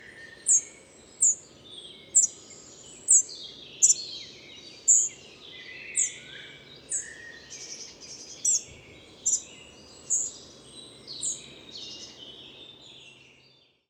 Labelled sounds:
Spotted Flycatcher (Muscicapa striata)
- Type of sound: call, song
- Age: adult
- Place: Arrondissement de Montbard (near Chassey), Côte-d'Or, Bourgogne-Franche-Comté, France
- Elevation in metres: 340
- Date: 2022-06-08 09:30